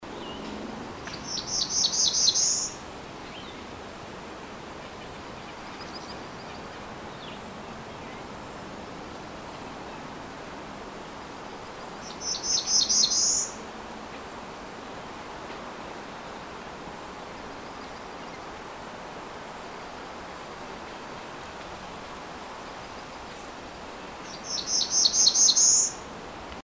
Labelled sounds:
Black-throated Blue Warbler (Setophaga caerulescens)
- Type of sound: song
- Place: Appalachian Trail, near New Found Gap, Sevier, Tennessee, United States
- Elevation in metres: 1700
- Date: 2013-06-23 12:30